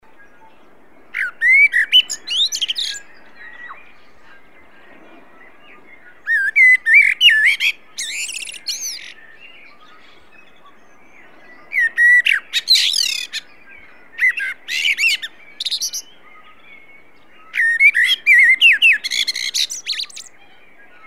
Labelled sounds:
Common Blackbird (Turdus merula)
- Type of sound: song
- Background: Tui (Prosthemadera novaeseelandiae)
- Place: Pilgrims Cottage, Oban, Southland District, Southland, New Zealand
- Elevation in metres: 20
- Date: 2016-12-20 04:50
- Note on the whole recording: Blackbird singing in a garden at dawn, well before sunrise Recording Equipment: Sennheiser ME 67, Sounddevices 702